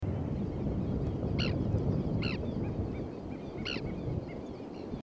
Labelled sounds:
Snowy-crowned Tern (Sterna trudeaui)
- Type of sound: flight call
- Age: adult
- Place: Trilha do Talha-Mar, PARNA Lagoa do Peixe, Tavares, Rio Grande do Sul, Brazil
- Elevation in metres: 0
- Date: 2019-11-21 07:00